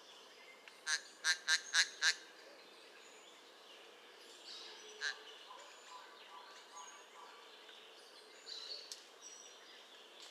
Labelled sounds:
Masked Tityra (Tityra semifasciata)
- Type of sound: call